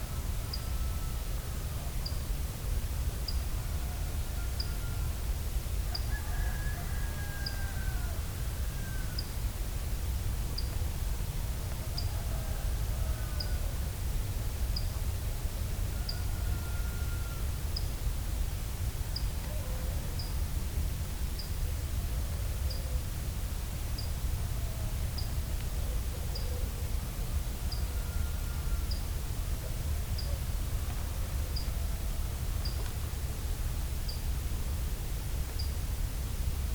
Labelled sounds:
Scissor-tailed Nightjar (Hydropsalis torquata)
- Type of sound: song
- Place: Sede campestre da ADUFG, Hidrolândia, Goiás, Brazil
- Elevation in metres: 750
- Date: 2023-06-30 5:56